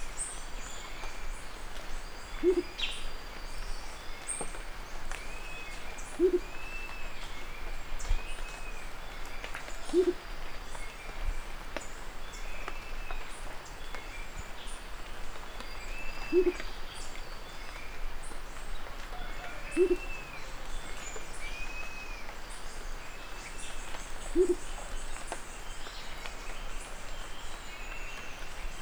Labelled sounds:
Rufous Motmot (Baryphthengus martii)
- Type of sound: song